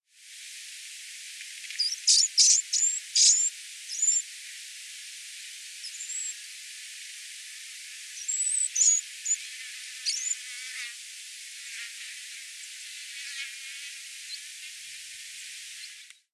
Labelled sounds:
Streak-backed Tit-Spinetail (Leptasthenura striata)
- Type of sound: call?
- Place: Chivay area, Peru
- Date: 2009-08-05 09:00
- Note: ID certainty 100%. (Archiv. tape 548 side A track 116 seq. A)